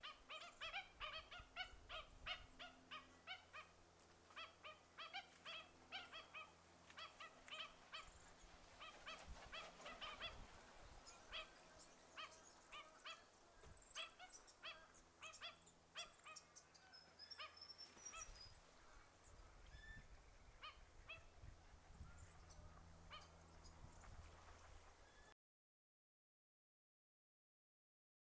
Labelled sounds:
Pied Stilt (Himantopus leucocephalus)
- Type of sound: call
- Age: adult
- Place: Len Howard Conservation Park (near Erskine), City of Mandurah, Western Australia, Australia
- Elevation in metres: 0
- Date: 2021-04-10 05:00
- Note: High-pass filter run in Audacity to remove wind noise etc., recording otherwise not modified. A number of birds, five or thereabouts, calling from the body of water at the reserve. Australian Raven flying overhead resulting in wing-flapping noises approximately halfway through the recording. Weather sunny, cloud cover minimal